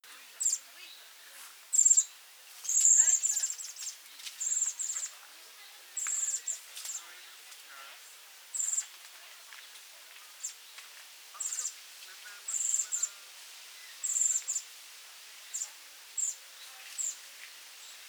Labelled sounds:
Common Blackbird (Turdus merula)
- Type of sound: call
- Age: juvenile
- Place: Jardin alpin, Paris, Paris, Île-de-France, France
- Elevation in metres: 30
- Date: 2019-06-08 19:00
- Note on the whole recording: Juvenile Blackbird calling from inside a shrub in a public park. Background noises: passers-by Distance: <2m Equipment: Tascam DR-100mkIII + Sennheiser ME66/K6 + Rycote Super Softie Edits: -12dB high-pass filter at 3500Hz, +5dB amplification